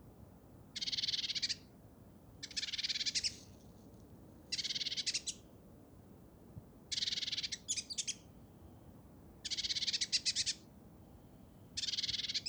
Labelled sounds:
Great Tit (Parus major)